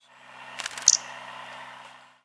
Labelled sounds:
Kamchatka Leaf Warbler (Phylloscopus examinandus)
- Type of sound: call
- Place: Koh Mun Nai, Amphoe Klaeng, Rayong Province, Thailand
- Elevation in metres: 30
- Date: 2015-05-14 14:00